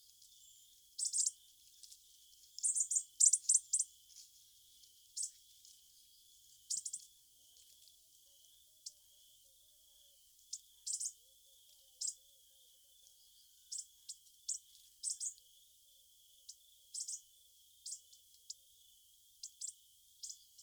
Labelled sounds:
American Bushtit (Psaltriparus minimus)
- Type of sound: call
- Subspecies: melanotis
- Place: San Agustín Etla, Oaxaca, Mexico
- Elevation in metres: 1800
- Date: 2020-07-18 07:30